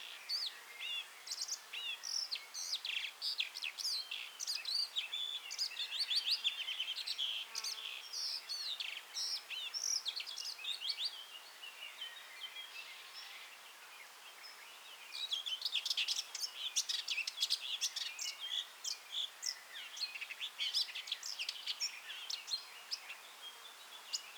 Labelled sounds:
Red-backed Shrike (Lanius collurio)